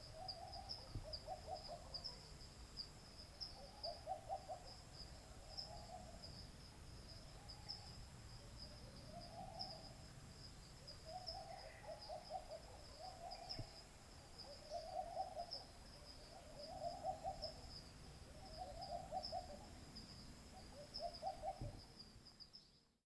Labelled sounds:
Laughing Dove (Spilopelia senegalensis)
- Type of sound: song